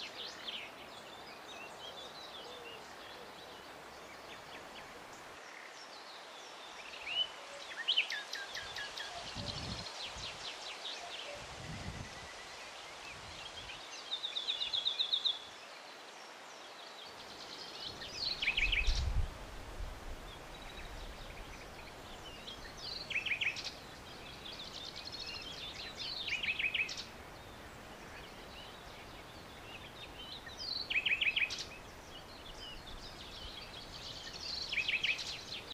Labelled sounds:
Common Nightingale (Luscinia megarhynchos)
- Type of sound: song